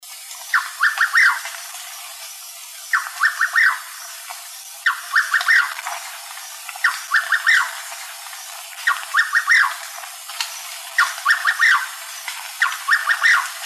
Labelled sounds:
Rufous Nightjar (Antrostomus rufus)
- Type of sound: song
- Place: Morro Vermelho, Nísia Floresta, Rio Grande do Norte, Brazil
- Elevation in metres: 70
- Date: 2004-12-03 05:00